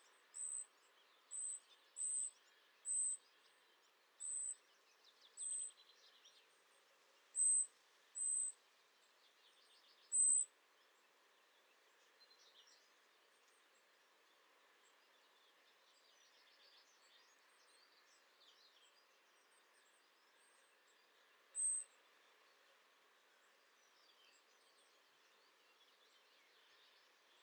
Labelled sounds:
Goldcrest (Regulus regulus)